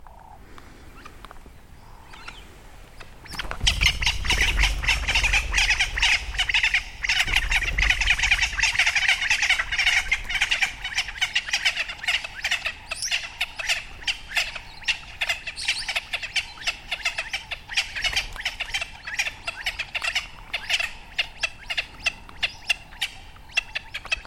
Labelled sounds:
Red-necked Spurfowl (Pternistis afer)
- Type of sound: alarm call, call
- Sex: female
- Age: juvenile
- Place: Manyoni, Singida, Tanzania
- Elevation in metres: 1400
- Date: 2014-07-25 08:00
- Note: A covey of birds takes flight and finds refuge in a nearby tree